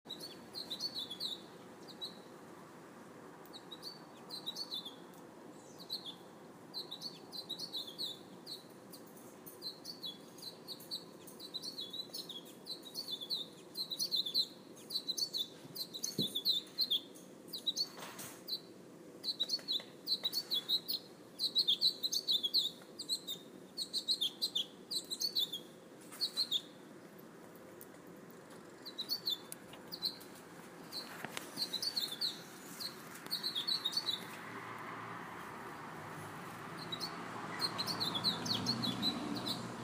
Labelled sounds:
House Finch (Haemorhous mexicanus)
- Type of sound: begging call, song
- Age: juvenile
- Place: Yorktown (near Yorktown Heights), Westchester County, New York, United States
- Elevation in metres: 130
- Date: 2014-07-17 10:30
- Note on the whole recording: Juvenile singing and posturing to an adult male. begging for food whilst singing